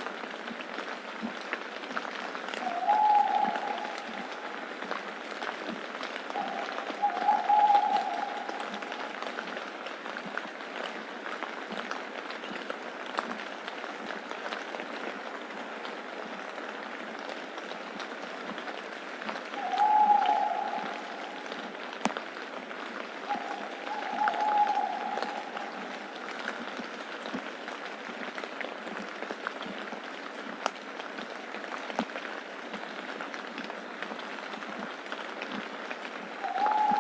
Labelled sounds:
Tawny Owl (Strix aluco)
- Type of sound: call